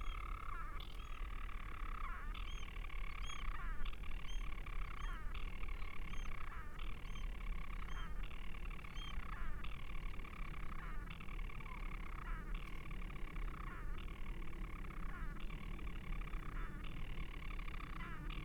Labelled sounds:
European Storm Petrel (Hydrobates pelagicus)
- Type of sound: song